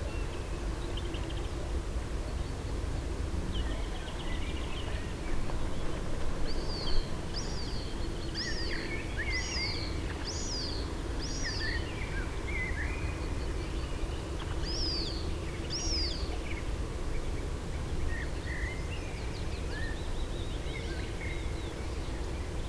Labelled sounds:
Western Marsh Harrier (Circus aeruginosus)